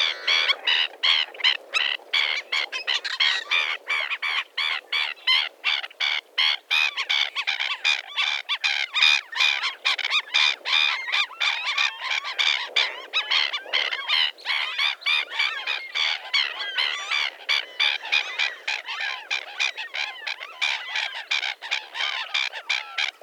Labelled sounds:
Black-necked Stilt (Himantopus mexicanus)